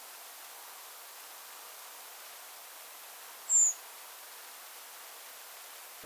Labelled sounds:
Redwing (Turdus iliacus)
- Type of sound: flight call, nocturnal flight call
- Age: adult
- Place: Ida Gerhard, Netherlands
- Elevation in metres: 10
- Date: 2020-09-21 23:52